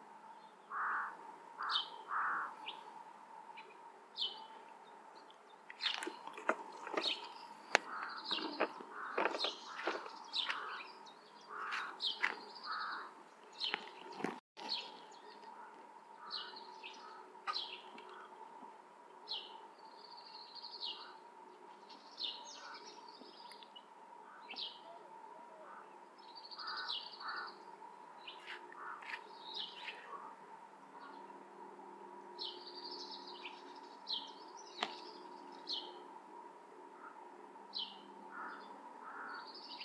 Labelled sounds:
Black Redstart (Phoenicurus ochruros)
- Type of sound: song